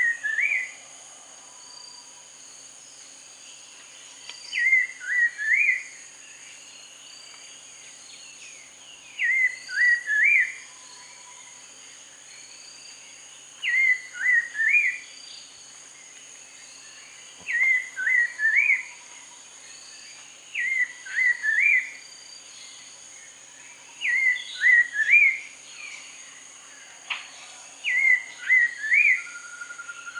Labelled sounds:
Abbott's Babbler (Malacocincla abbotti)
- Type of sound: song